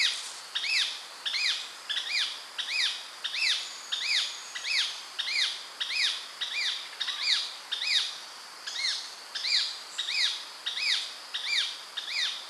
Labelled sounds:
White-collared Foliage-gleaner (Anabazenops fuscus)
- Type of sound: call